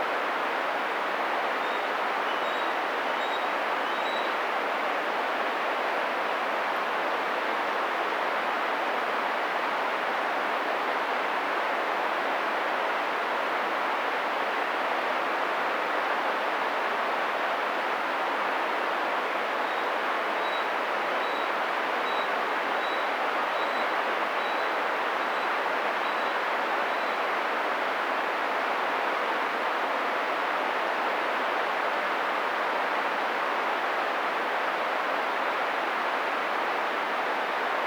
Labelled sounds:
Harris's Hawk (Parabuteo unicinctus)
- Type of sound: call, duet
- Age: adult, juvenile
- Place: Puente Rio Colorado - San Jose de Maipo - RM - Chile, Chile
- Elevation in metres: 900
- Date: 2022-03-22 08:00